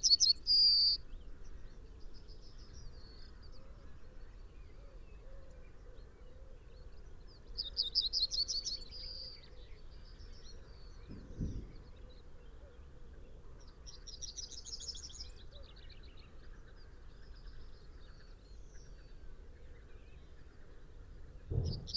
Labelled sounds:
Yellowhammer (Emberiza citrinella)
- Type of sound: song